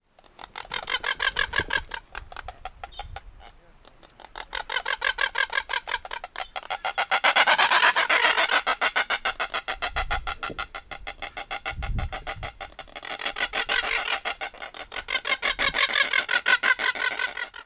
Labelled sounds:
Red-footed Booby (Sula sula)
- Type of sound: call
- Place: Isla Genovesa, Galapagos, Ecuador
- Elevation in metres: 40
- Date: 2016-07-30 08:30
- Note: Adult on nest in Palo Santo trees; calling as others fly over